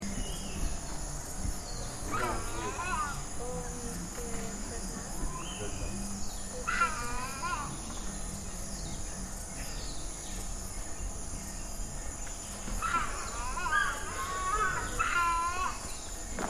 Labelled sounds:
Black-casqued Hornbill (Ceratogymna atrata)
- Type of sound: call, song
- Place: Lobeke National Park, Headquarters, Mambele, Cameroon
- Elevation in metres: 550
- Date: 2019-03-15 07:00
- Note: Third cut of the group